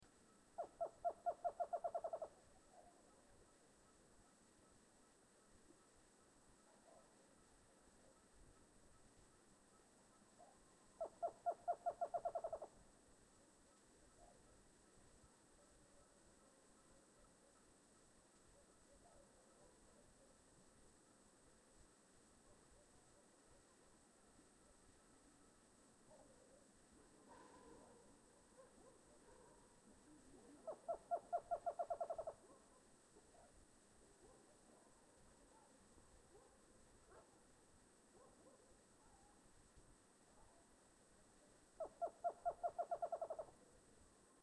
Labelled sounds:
Balsas Screech Owl (Megascops seductus)
- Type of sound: song
- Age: adult
- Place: Rancho Tierra Colorada, Mexico
- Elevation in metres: 800
- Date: 2021-11-16 22:30